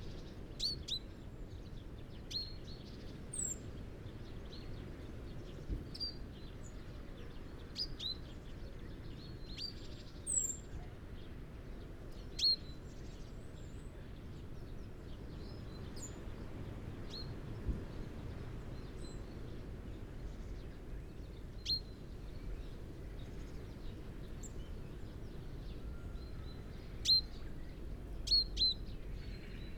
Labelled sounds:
Coal Tit (Periparus ater)
- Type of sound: call